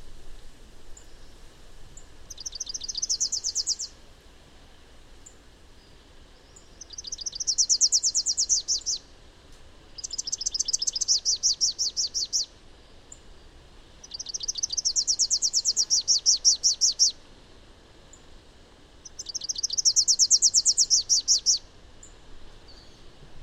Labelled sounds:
Rufous-capped Warbler (Basileuterus rufifrons)
- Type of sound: song